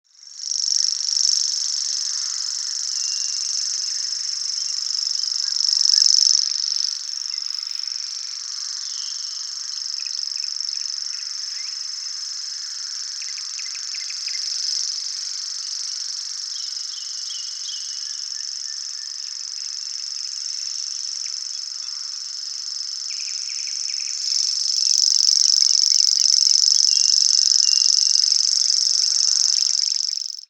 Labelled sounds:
Common Grasshopper Warbler (Locustella naevia)
- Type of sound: song
- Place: Näsbyholmssundet, Strängnäs Municipality, Södermanland County, Sweden
- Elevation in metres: 0
- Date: 2023-05-25 22:50